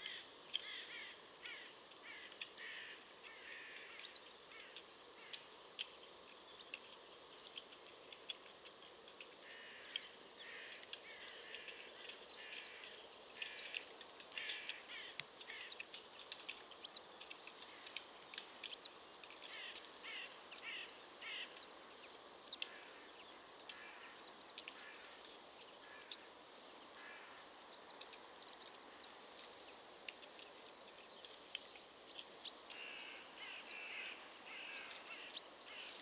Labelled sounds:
Western Yellow Wagtail (Motacilla flava)
- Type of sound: flight call